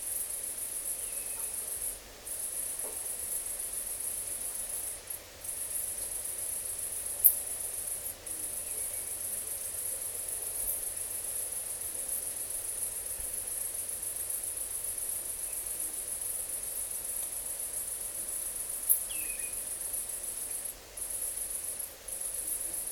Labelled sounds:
Common Redshank (Tringa totanus)
- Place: la Ville Allio Plourhan, Côtes-d'Armor, Bretagne, France
- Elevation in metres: 80
- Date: 2022-09-02 23:00